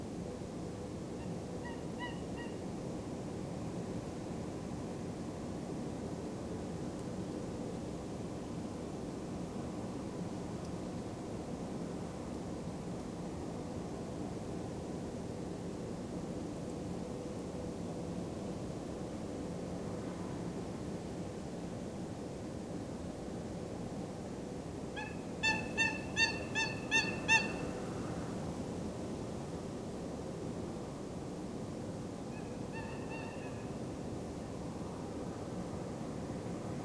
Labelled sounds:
Eurasian Coot (Fulica atra)
- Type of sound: nocturnal flight call
- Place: Moeskroen, Henegouwen, Waals Gewest, Belgium
- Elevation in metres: 30
- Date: 2020-04-16 01:57